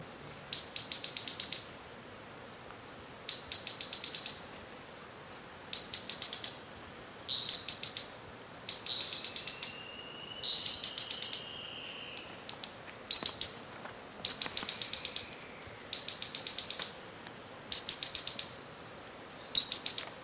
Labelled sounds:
Yellow-lored Tody-Flycatcher (Todirostrum poliocephalum)
- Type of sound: song
- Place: Ubatuba - Folha Seca road, Sao Paulo, Brazil
- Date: 2004-07-23 09:30
- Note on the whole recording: ID certainty 100%. (Archiv. tape 323 side A track 26 seq. A)